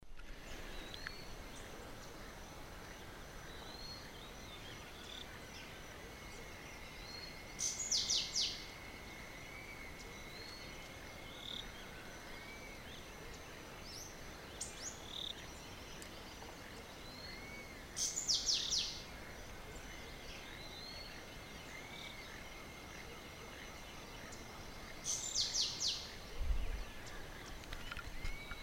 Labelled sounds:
Black-faced Grosbeak (Caryothraustes poliogaster)
- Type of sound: long call, short call
- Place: Parque Nacional Patuca, Las Marías Abajo forest patch, Olancho, Honduras
- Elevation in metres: 320
- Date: 2014-04-19 06:00